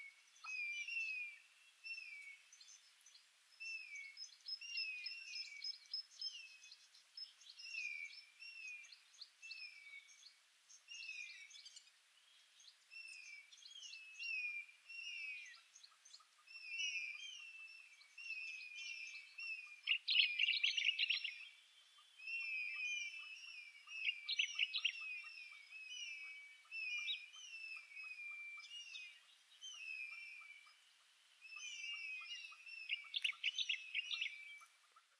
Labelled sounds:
African Grey Hornbill (Lophoceros nasutus)
- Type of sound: call